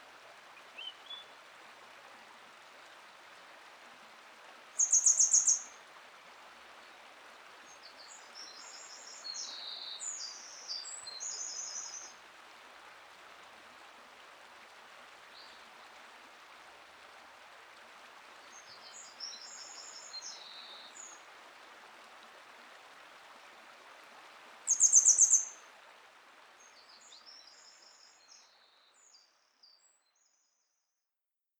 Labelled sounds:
Grey Wagtail (Motacilla cinerea)
- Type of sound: song